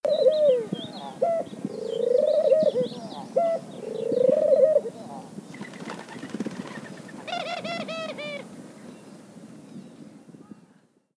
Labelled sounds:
African Collared Dove (Streptopelia roseogrisea)
- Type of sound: call, song
- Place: Arta Region; 5.5 km SW Balbala, Ambouli River, Djibouti
- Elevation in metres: 70
- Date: 2014-05-09
- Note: song, calls, and wing noise; male singing to female; accompanied by head-bobbing display; female flies away at the end Field Number: DJ2014 JRS 14